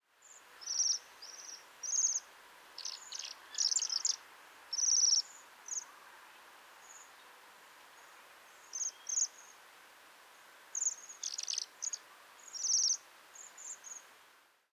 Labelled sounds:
Bohemian Waxwing (Bombycilla garrulus)
- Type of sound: call
- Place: Tartu, Tartu City, Tartu maakond, Estonia
- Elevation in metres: 70
- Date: 2022-10-20 09:30